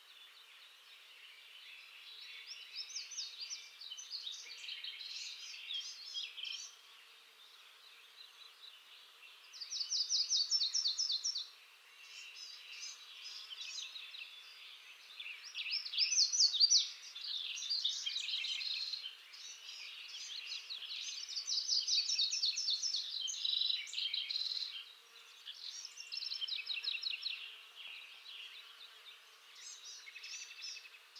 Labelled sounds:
Virginia's Warbler (Leiothlypis virginiae)
- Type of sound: song